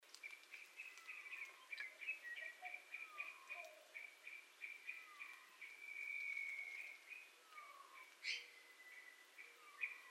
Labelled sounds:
Montezuma Quail (Cyrtonyx montezumae)
- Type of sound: call, contact call
- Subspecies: mearnsi
- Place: Portal, Arizona, United States
- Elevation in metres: 1400
- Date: 2015-05-28 05:26